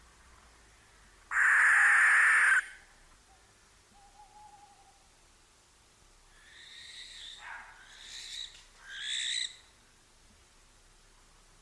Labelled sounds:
Western Barn Owl (Tyto alba)
- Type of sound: call
- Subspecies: alba
- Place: Pléhédel, Côtes-d'Armor, Bretagne, France
- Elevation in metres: 100
- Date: 2020-06-15 00:30
- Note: The species currently nests in the chimney of a neighboring farm